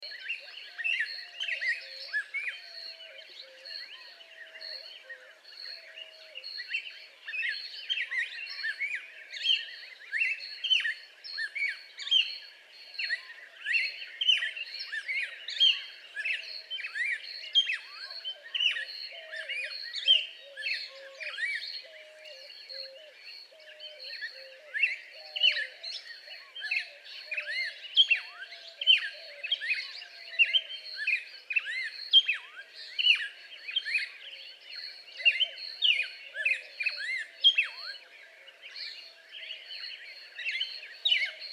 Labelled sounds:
Yellow Grosbeak (Pheucticus chrysopeplus)
- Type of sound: song
- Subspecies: dilutus
- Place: Parque La Colorada, Álamos, Sonora, Mexico
- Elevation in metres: 400
- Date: 2019-07-26 05:23
- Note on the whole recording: song at dawn